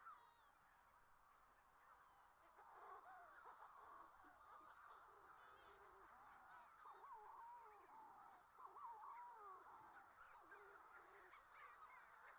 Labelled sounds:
Manx Shearwater (Puffinus puffinus)
- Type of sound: call